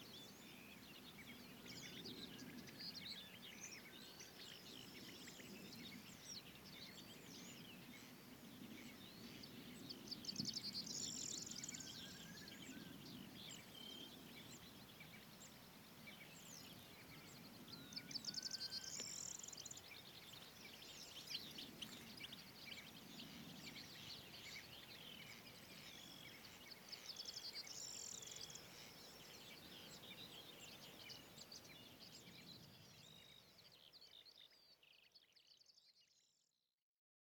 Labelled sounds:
Corn Crake (Crex crex)
- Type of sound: song